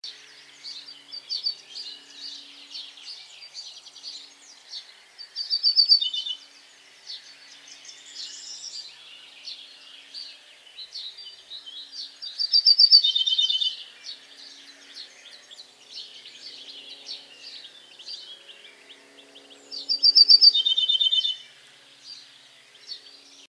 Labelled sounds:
Ortolan Bunting (Emberiza hortulana)
- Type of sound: song
- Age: adult
- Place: Havelland, Road Prietzen to Gülpe, Germany
- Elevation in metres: 20
- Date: 2021-05-17 09:37
- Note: A second one of several singers on roadside trees